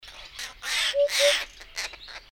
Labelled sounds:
European Roller (Coracias garrulus)
- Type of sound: call
- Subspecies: semenowi
- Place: Yekpyndy, Kazakhstan
- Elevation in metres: 360
- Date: 2011-05-26 05:30
- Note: conflict with Eurasian Hoopoe